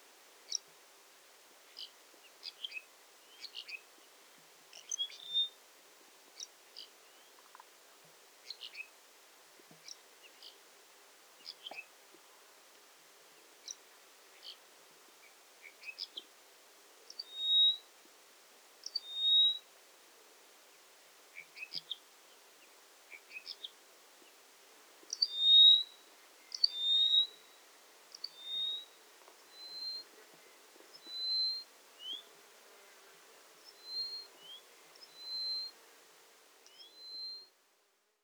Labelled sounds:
Bar-tailed Lark (Ammomanes cinctura)
- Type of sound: song